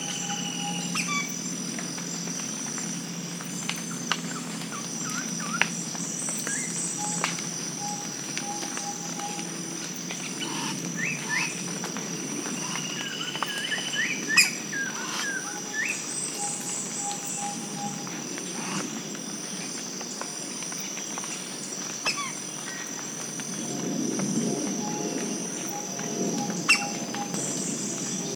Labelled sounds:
Checker-throated Woodpecker (Chrysophlegma mentale)